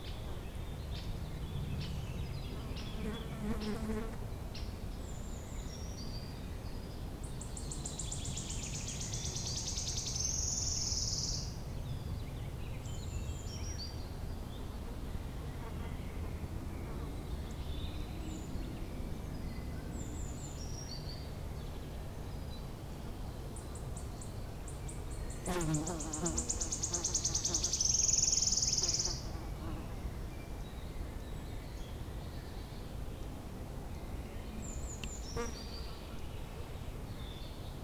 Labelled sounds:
Wood Warbler (Phylloscopus sibilatrix)
- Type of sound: song